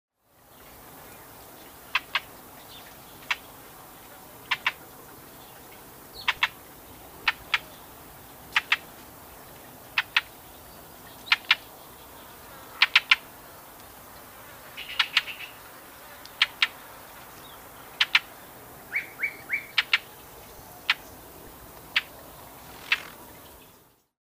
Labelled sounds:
Yellow-breasted Chat (Icteria virens)
- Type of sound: call
- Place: Proctor Valley Rd, San Diego County, California, United States
- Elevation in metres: 170
- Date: 2020-07-06 07:26